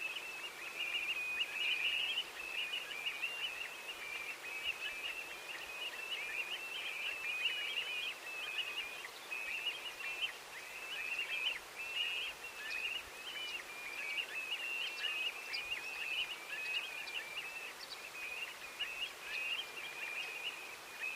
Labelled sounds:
Common Ringed Plover (Charadrius hiaticula)